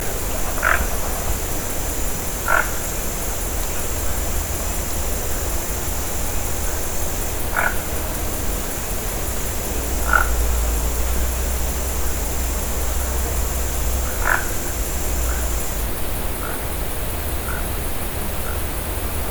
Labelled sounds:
Toco Toucan (Ramphastos toco)
- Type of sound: call
- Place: Brazil Panga Research Station, Minas Gerais, Brazil
- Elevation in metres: 700
- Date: 2011-05-17 12:00